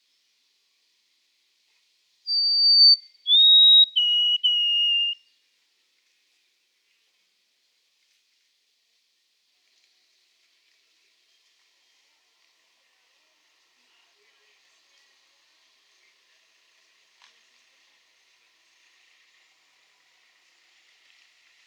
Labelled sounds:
White-throated Sparrow (Zonotrichia albicollis)
- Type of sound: song